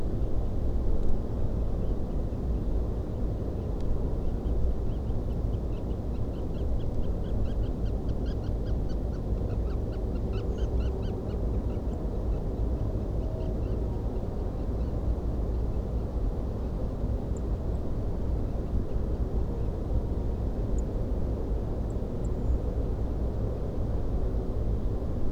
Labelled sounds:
Black-tailed Godwit (Limosa limosa)
- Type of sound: nocturnal flight call
- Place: Tarnos, Landes, Nouvelle-Aquitaine, France
- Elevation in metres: 40
- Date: 2020-11-05 01:33